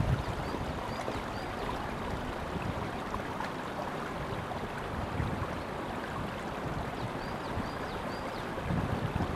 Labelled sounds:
Coal Tit (Periparus ater)
- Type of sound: song
- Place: Volovets', Volovets'kyi district, Zakarpats'ka oblast, Ukraine
- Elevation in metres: 850
- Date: 2021-05-09 15:30